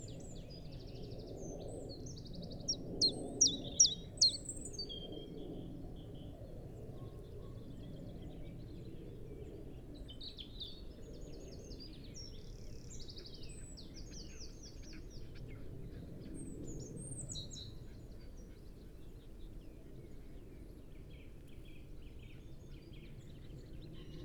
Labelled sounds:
Common Chiffchaff (Phylloscopus collybita)
- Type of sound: song
- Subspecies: collybita
- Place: Ryedale District, (near West Lutton), North Yorkshire, England, United Kingdom
- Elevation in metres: 100
- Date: 2019-04-09 06:24